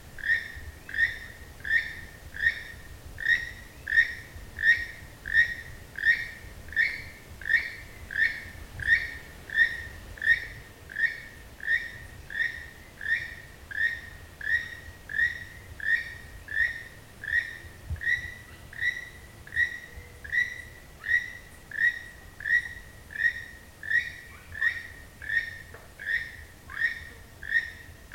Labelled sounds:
Keel-billed Toucan (Ramphastos sulfuratus)
- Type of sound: song